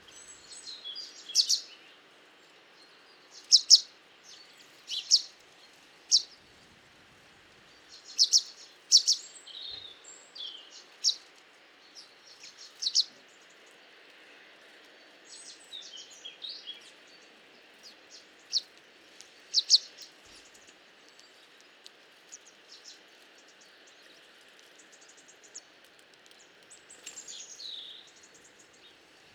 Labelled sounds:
Sudan Golden Sparrow (Passer luteus)
- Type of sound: call
- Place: Arrondissement de Quimper (near Île-de-Sein), Finistère, Bretagne, France
- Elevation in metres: 10
- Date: 2023-10-05 19:30